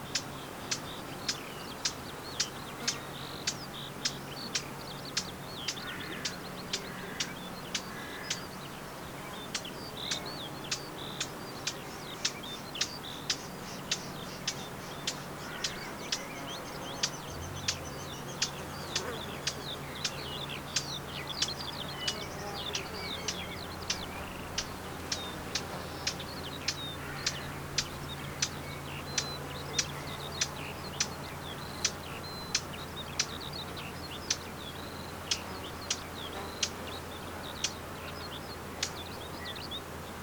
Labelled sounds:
Lesser Whitethroat (Curruca curruca)
- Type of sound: call